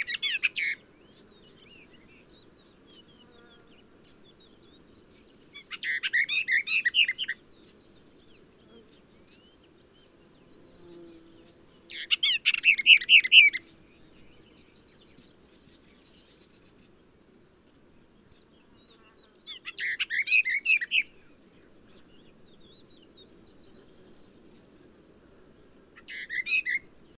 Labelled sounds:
Western Orphean Warbler (Curruca hortensis)
- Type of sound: song